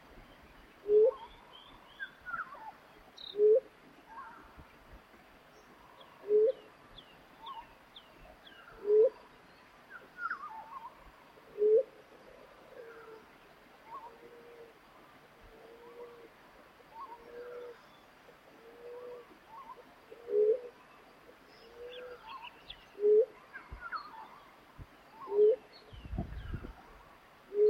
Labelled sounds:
Wetar Ground Dove (Pampusana hoedtii)
- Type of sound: km from Indonesia in East Timor. ? song